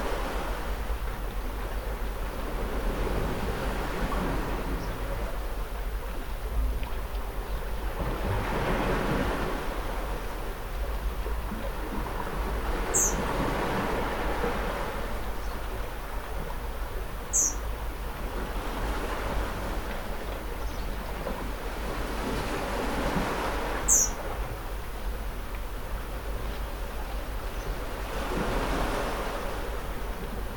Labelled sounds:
Mediterranean Flycatcher (Muscicapa tyrrhenica)
- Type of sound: call